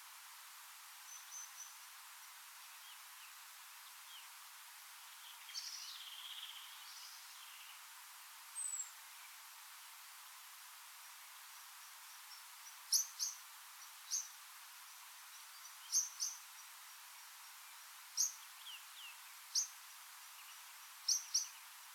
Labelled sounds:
Common Blackbird (Turdus merula)